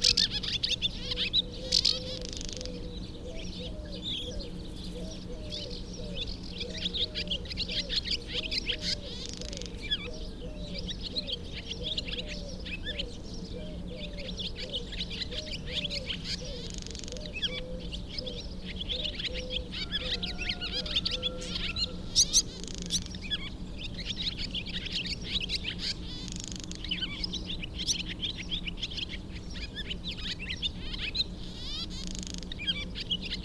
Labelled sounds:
Barn Swallow (Hirundo rustica)